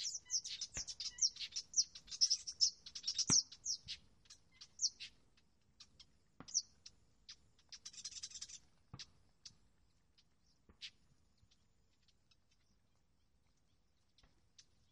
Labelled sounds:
Black-headed Weaver (Ploceus melanocephalus)